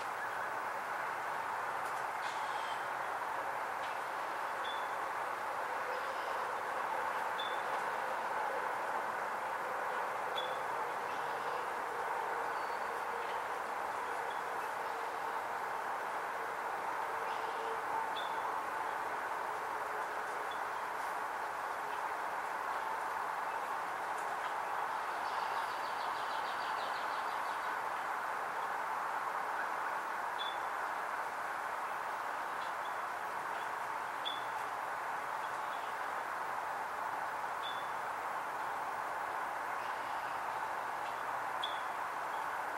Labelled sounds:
Red-winged Blackbird (Agelaius phoeniceus)